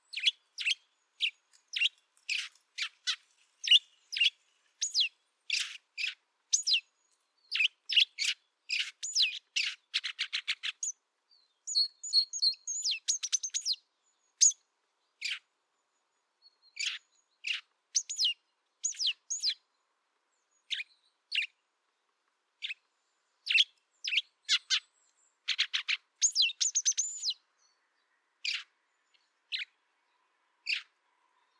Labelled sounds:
Eurasian Tree Sparrow (Passer montanus)
- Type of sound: song
- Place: Ljungsbro, Linköping Municipality, Östergötlands län, Sweden
- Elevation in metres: 80
- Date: 2021-10-09 15:00
- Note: P. montanus that almost sounds like it mimiks another bird?